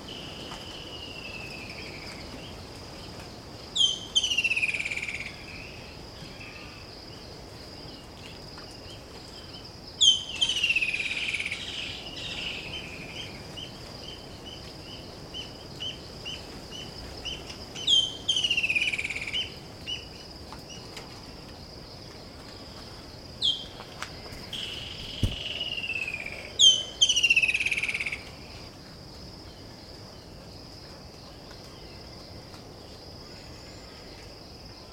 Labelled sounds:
Woodland Kingfisher (Halcyon senegalensis)
- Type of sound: song